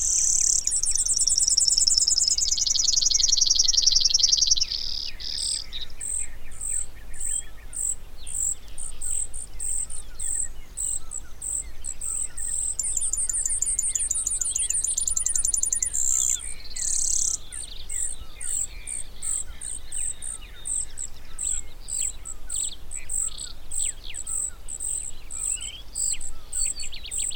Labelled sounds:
Brewer's Sparrow (Spizella breweri)
- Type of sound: song